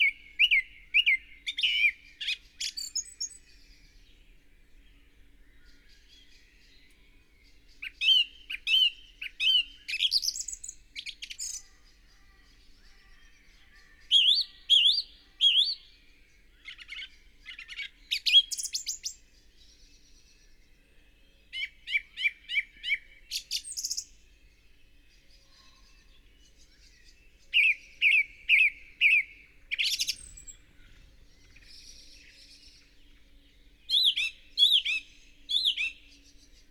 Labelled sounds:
Song Thrush (Turdus philomelos)
- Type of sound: song
- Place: Ryedale District (near Helperthorpe), North Yorkshire, England, United Kingdom
- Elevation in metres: 80
- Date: 2017-03-12 04:56